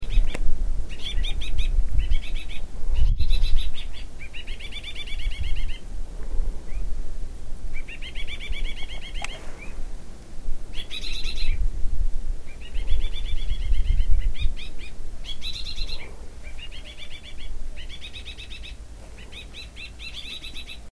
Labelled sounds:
Himalayan White-browed Rosefinch (Carpodacus thura)
- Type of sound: song
- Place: Thrumsing La, Bhutan
- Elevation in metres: 3000
- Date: 2011-06-04 5:30